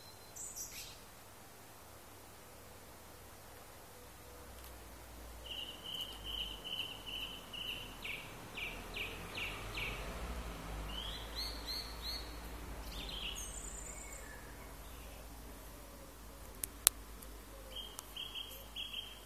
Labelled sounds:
Song Thrush (Turdus philomelos)
- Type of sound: song